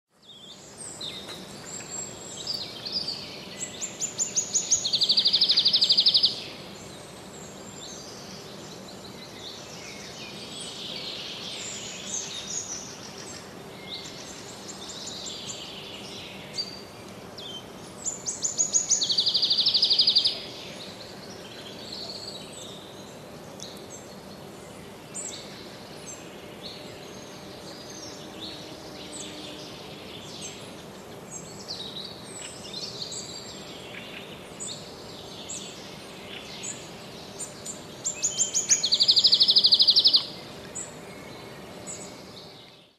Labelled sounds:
Wood Warbler (Phylloscopus sibilatrix)
- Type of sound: song
- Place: Niskalampi, Ruokolahti, South Karelia, Finland
- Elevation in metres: 80
- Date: 2014-05-22
- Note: Not basic song